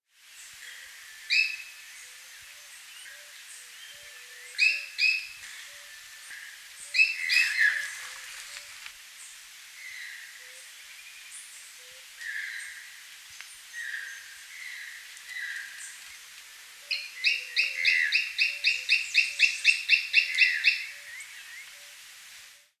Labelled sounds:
Stripe-necked Tody-Tyrant (Hemitriccus striaticollis)
- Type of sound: call
- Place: Morro de Calzada, San Martín, Peru
- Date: 2008-01-01 09:30
- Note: ID certainty 100%. (Archiv. tape 524 side A track 99 seq. A)